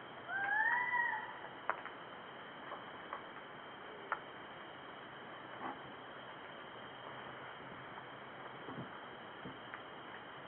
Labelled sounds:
Mottled Owl (Strix virgata)
- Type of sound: call